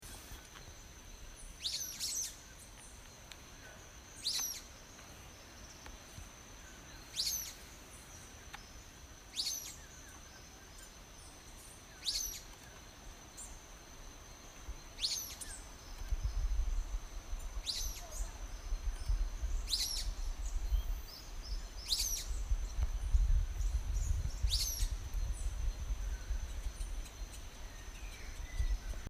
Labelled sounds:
Sulphur-bellied Flycatcher (Myiodynastes luteiventris)
- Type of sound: call
- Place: Arenal Observatory Lodge, Fortuna, Costa Rica
- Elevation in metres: 750
- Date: 2016-07-24 17:00
- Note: Pair about 30ft from me and about 20ft up in a tree